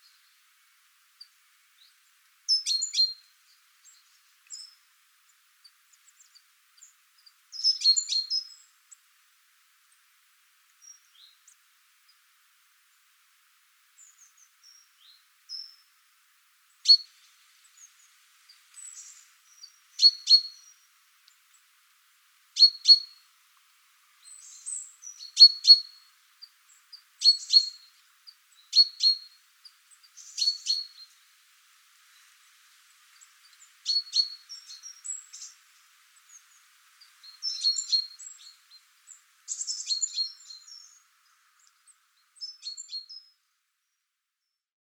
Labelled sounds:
Great Tit (Parus major)
- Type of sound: call